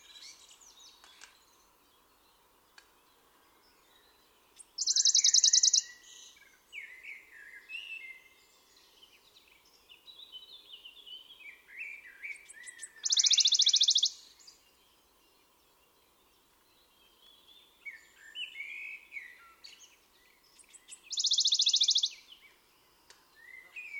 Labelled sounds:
Western Bonelli's Warbler (Phylloscopus bonelli)